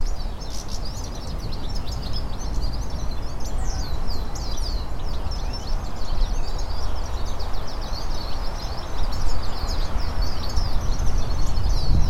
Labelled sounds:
European Goldfinch (Carduelis carduelis)
- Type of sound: call, song
- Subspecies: parva
- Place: El Charco (La Aldea de San Nicolás), Gran Canaria, Canary Islands, Spain
- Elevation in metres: 0
- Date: 2022-10-21 14:30